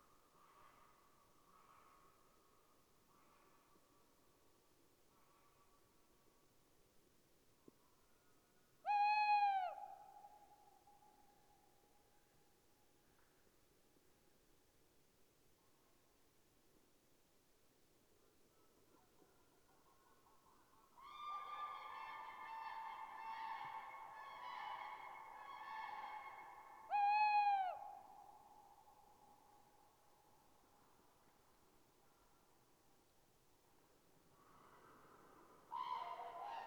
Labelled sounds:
Tawny Owl (Strix aluco)
- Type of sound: song